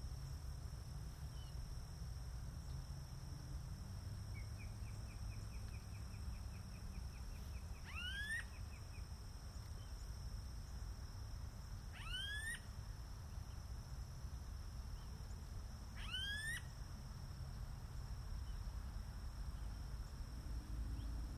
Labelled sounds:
Smooth-billed Ani (Crotophaga ani)
- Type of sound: call